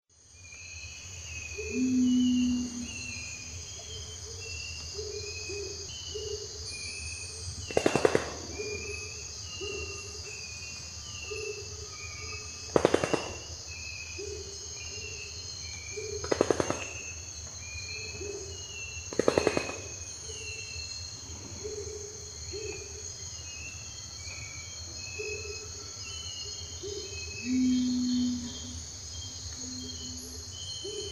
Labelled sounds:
Long-wattled Umbrellabird (Cephalopterus penduliger)
- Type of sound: song, wing noise, at lek
- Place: Esmeraldas: Playa de Oro, foothill zone ca. 7 km E of village, Río Santiago, Ecuador
- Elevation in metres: 150